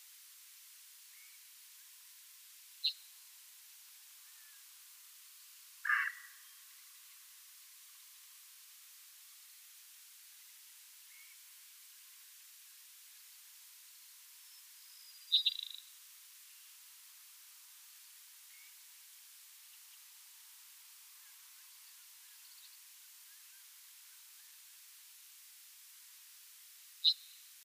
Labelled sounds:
Eastern Meadowlark (Sturnella magna)
- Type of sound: call